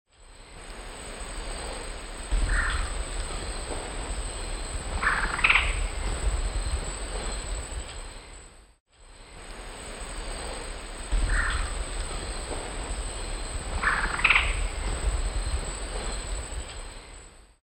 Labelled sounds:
Black-throated Trogon (Trogon rufus)
- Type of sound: call
- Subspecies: cupreicauda
- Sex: male
- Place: Esmeraldas: Playa de Oro, village and vicinity, Río Santiago, Ecuador
- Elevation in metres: 350
- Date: 1997-09-16